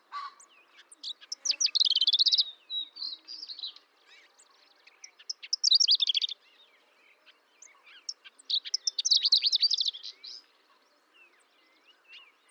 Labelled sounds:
Yellow-streaked Warbler (Phylloscopus armandii)
- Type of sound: song